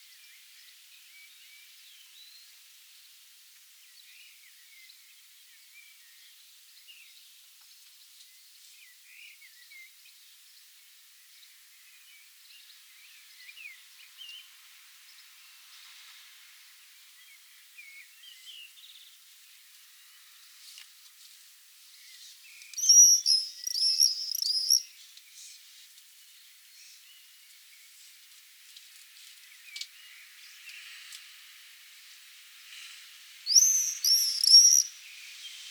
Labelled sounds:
Common Swift (Apus apus)
- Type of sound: call